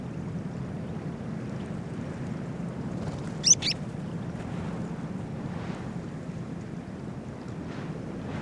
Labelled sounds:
European Rock Pipit (Anthus petrosus)
- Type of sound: flight call
- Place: Barleycove, County Cork, Ireland
- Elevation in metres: 0
- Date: 2022-11-02 08:00